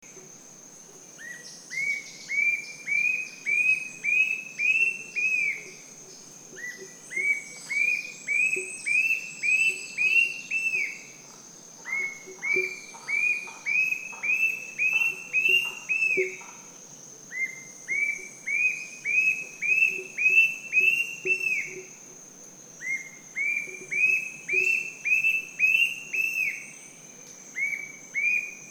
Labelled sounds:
Grey-hooded Attila (Attila rufus)
- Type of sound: song
- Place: Taquara - Belmonte, Bahia, Brazil
- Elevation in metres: 220
- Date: 2014-09-17 07:00